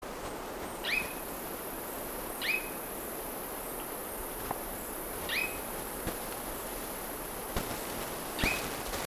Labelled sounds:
Blue-rumped Manakin (Lepidothrix isidorei)
- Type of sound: song
- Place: V/Campucana Mocoa, Putumayo, Colombia
- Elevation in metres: 1100
- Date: 2016-01-26 09:30